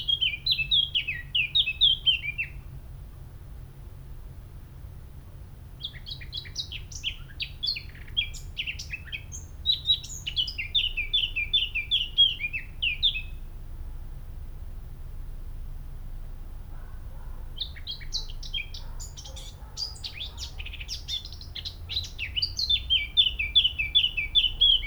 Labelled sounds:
Eurasian Blackcap (Sylvia atricapilla)
- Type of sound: song